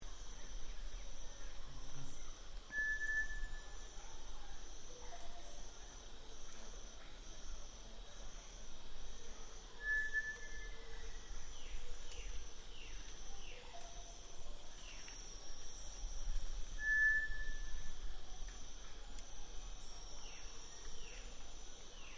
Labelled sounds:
Bartlett's Tinamou (Crypturellus bartletti)
- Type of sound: song
- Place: Estancia Bello Horizonte, 20 km N Puerto Maldonado, Madre de Dios, Peru
- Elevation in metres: 220
- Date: 2011-08-24 17:22
- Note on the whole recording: Extended cut of full song sequence. Habitat is a forested bluff overlooking a marshy palm forest